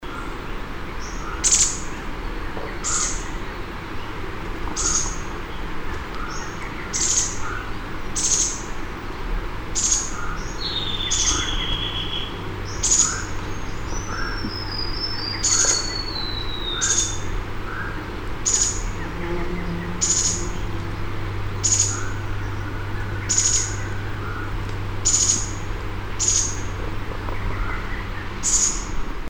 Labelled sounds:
Sharp-tailed Streamcreeper (Lochmias nematura)
- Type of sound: call
- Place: Itatiaia National Park. Agulhas Negras road, Brazil
- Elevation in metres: 2100
- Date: 2001-03-17 07:06
- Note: montane forest - natural calls of bird at first perched in open on fallen branch and then moving off into understory